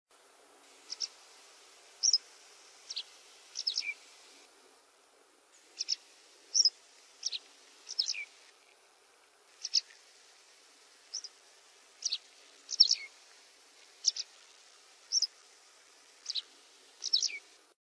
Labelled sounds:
Hellmayr's Pipit (Anthus hellmayri)
- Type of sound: song
- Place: El Infiernillo, Tafí del Valle, Tucumán, Argentina
- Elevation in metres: 3000
- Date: 1983-12-22 12:00